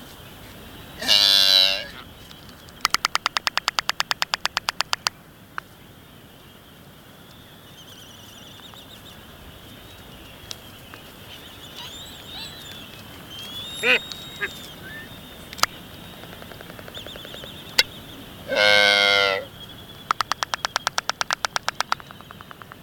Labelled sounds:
Black-footed Albatross (Phoebastria nigripes)
- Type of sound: alarm call, call, song
- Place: Sand Island Midway Atoll, United States
- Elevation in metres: 10
- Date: 1997-12-27 15:00
- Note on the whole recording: Two birds 'dancing' within a small group ... you may be able to actually hear them breathing ... this is serious aerobic excercise